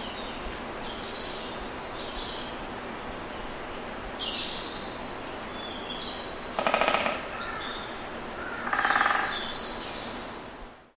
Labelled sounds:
Great Spotted Woodpecker (Dendrocopos major)
- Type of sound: drumming